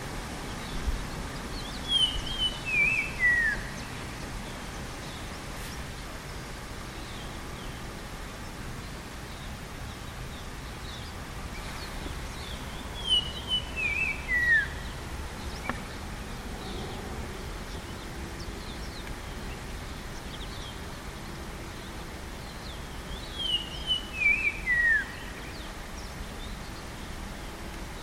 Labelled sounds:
Black-crowned Tchagra (Tchagra senegalus)
- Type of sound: song
- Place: UMlalazi Local Municipality, (South) Uthungulu DC, KwaZulu-Natal, South Africa
- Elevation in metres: 40
- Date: 2020-10-06 08:00